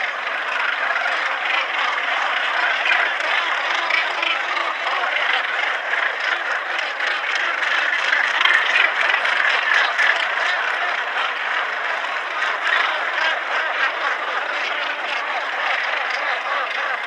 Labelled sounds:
Northern Gannet (Morus bassanus)
- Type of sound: call